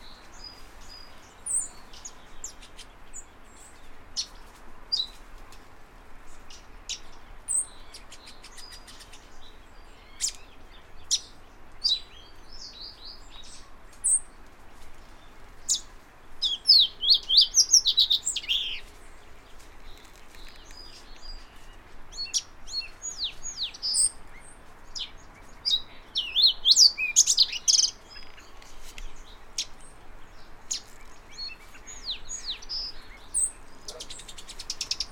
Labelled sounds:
Sooty Fox Sparrow (Passerella unalaschcensis)